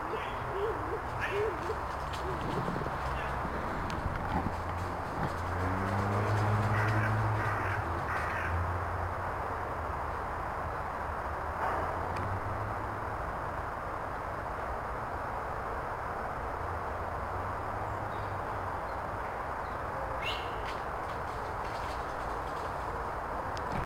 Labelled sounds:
Stock Dove (Columba oenas)